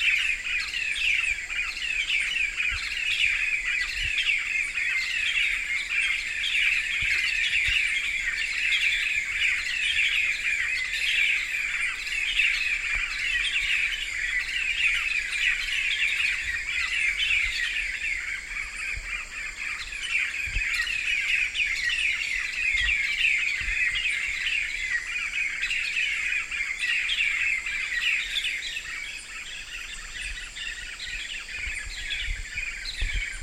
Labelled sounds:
Black Nunbird (Monasa atra)